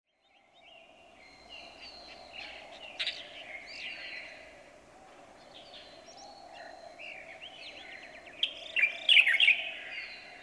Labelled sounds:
Light-vented Bulbul (Pycnonotus sinensis)
- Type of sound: call, song, wing beats
- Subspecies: sinensis
- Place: Tianlin Community, Shanghai, China
- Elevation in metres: 10
- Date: 2022-04-05 06:00